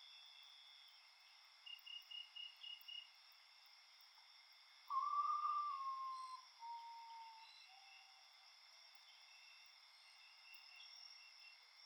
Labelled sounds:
Common Potoo (Nyctibius griseus)
- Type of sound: song